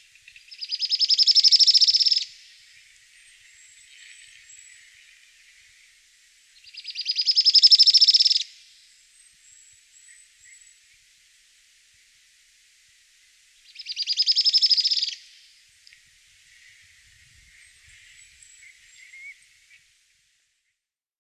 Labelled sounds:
Puna Thistletail (Asthenes helleri)
- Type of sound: song